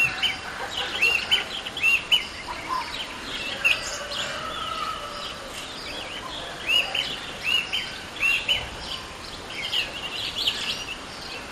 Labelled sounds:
Song Thrush (Turdus philomelos)
- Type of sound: song